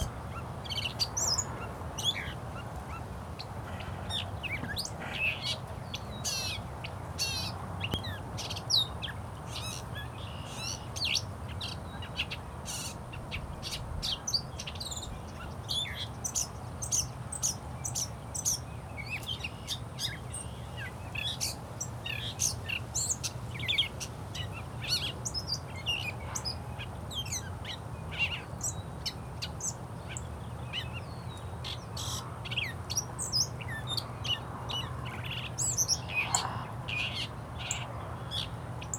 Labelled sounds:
Grey Catbird (Dumetella carolinensis)
- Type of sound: call, song
- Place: 3 (near Bossier City), Caddo Parish, Louisiana, United States
- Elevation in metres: 50
- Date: 2015-04-25 17:59